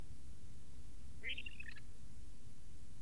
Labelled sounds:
Water Rail (Rallus aquaticus)
- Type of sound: flight call, nocturnal flight call
- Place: Great Britain (near Hunmanby), North Yorkshire, England, United Kingdom
- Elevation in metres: 60
- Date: 2020-04-05 02:50
- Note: Little Grebe? 2 Little Grebe calls distantly 3 minutes later